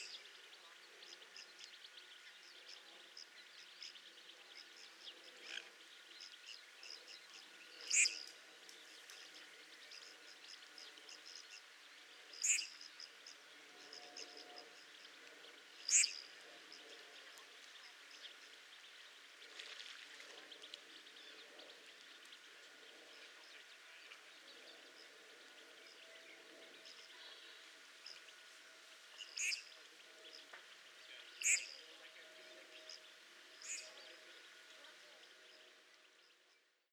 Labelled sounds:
Red-crested Pochard (Netta rufina)
- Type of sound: call